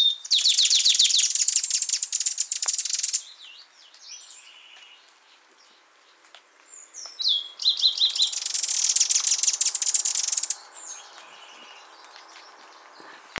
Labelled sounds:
Superciliaried Hemispingus (Thlypopsis superciliaris)
- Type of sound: song